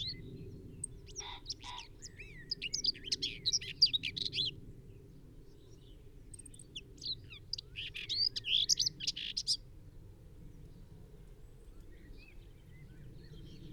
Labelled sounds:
Common Whitethroat (Curruca communis)
- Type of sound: song